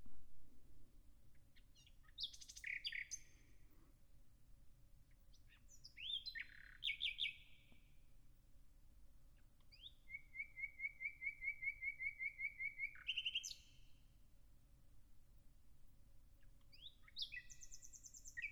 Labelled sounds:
Common Nightingale (Luscinia megarhynchos)
- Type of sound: song